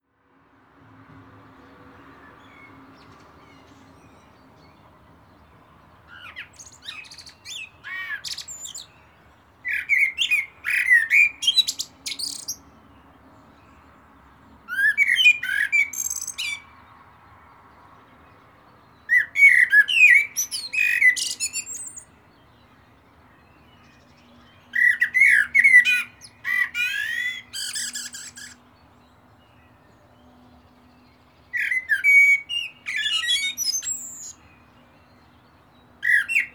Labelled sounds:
Common Blackbird (Turdus merula)
- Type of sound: song
- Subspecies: merula
- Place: Hochdorf / Enz, Baden-Württemberg, Germany
- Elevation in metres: 360
- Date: 2022-03-16 06:42